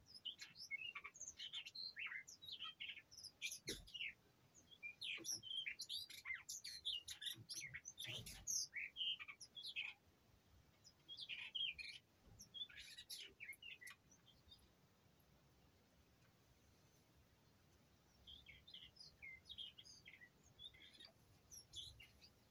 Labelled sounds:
Blue Rock Thrush (Monticola solitarius)
- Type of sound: song